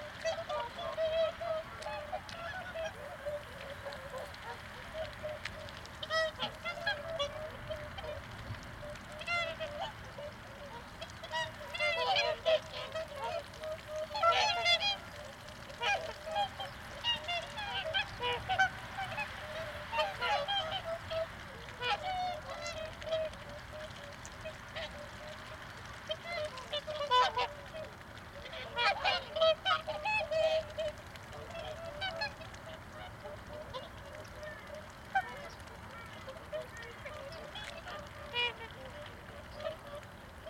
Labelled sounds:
Whooper Swan (Cygnus cygnus)